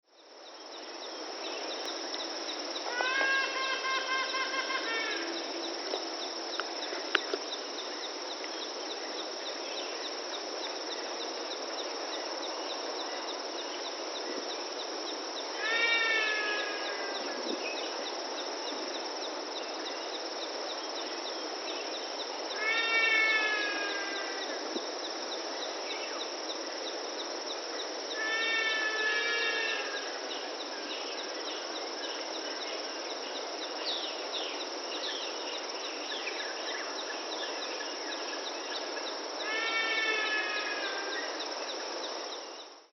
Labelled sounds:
Trumpeter Hornbill (Bycanistes bucinator)
- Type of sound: call
- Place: Kibwezi Forest, Makueni County, Kenya
- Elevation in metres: 900
- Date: 2017-04-02 08:30